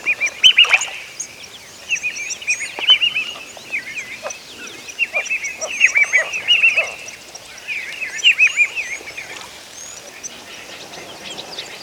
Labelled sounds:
Red-faced Mousebird (Urocolius indicus)
- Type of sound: call